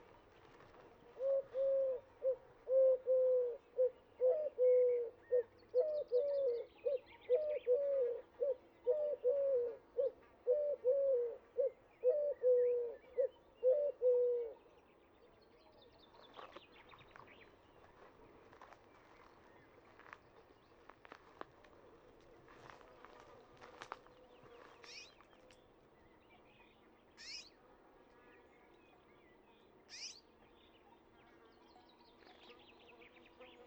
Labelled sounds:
Eurasian Collared Dove (Streptopelia decaocto)
- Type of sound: song
- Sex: male
- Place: Arboussols, Pyrénées-Orientales, Occitanie, France
- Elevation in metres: 600
- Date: 2021-03-28 09:05